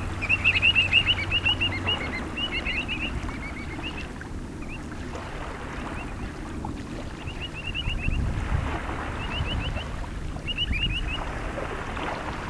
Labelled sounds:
Terek Sandpiper (Xenus cinereus)